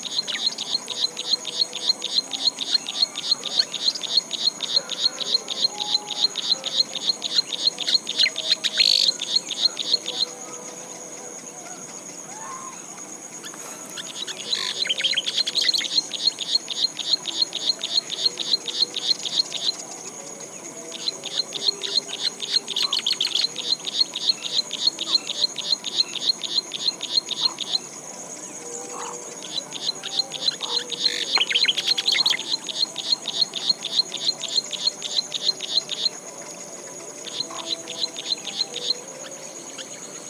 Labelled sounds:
Plain Prinia (Prinia inornata)